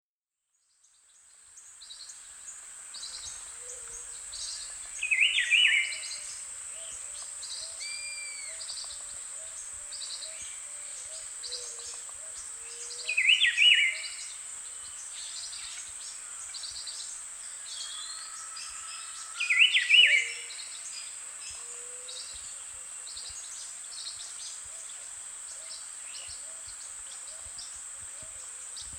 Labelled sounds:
Rufous-browed Peppershrike (Cyclarhis gujanensis)
- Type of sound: song
- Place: Mana Dulce, Cundinamarca, Colombia
- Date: 2010-01-04 17:00